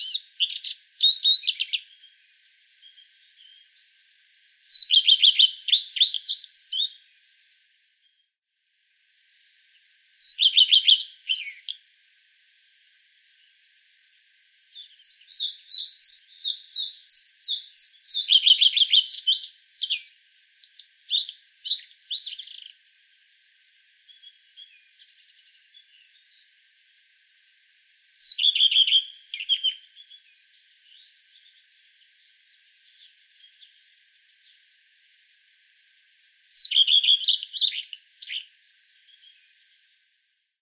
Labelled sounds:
Common Redstart (Phoenicurus phoenicurus)
- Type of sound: song